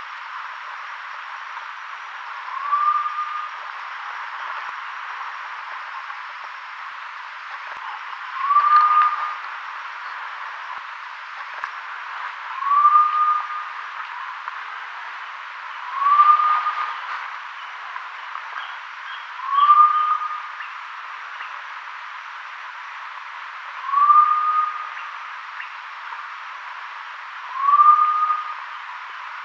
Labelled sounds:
Hill Partridge (Arborophila torqueola)
- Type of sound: song